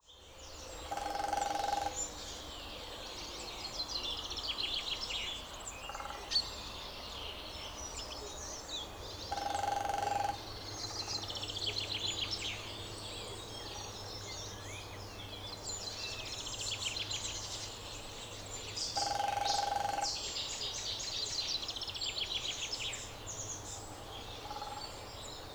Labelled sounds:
Lesser Spotted Woodpecker (Dryobates minor)
- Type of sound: drumming
- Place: Tierra de Tábara (near Tábara), Zamora, Castile and León, Spain
- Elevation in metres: 750
- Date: 2023-03-21 07:40